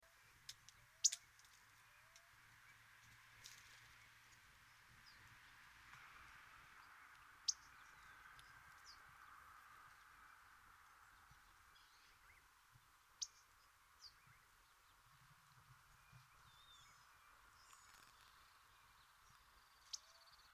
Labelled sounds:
Varied Bunting (Passerina versicolor)
- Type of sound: call
- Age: adult
- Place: San Agustín Tetlama, Temixco Municipality, Morelos, Mexico
- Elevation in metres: 1300
- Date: 2021-12-15 09:30